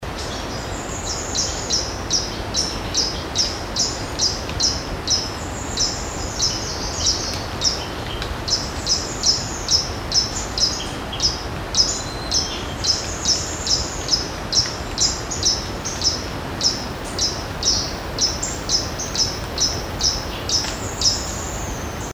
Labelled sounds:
Brown Violetear (Colibri delphinae)
- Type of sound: song
- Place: Pichincha: Amagusa, Mashpi, Ecuador
- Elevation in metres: 1240
- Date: 2021-04-23 12:29